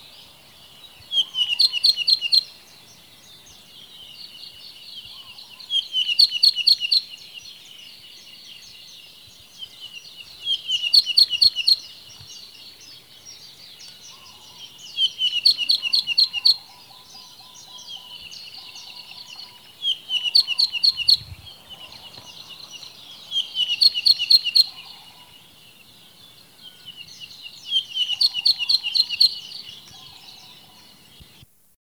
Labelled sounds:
Apapane (Himatione sanguinea)
- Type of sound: song